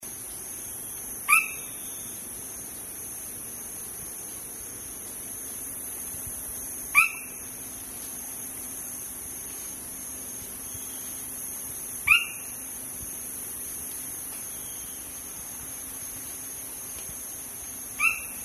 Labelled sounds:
Long-tailed Tapaculo (Scytalopus micropterus)
- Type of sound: call
- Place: Sector Colibrí, Cordillera del Cóndor (Zamora Chinchipe), Ecuador
- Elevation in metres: 1400
- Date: 2012-11-08 11:00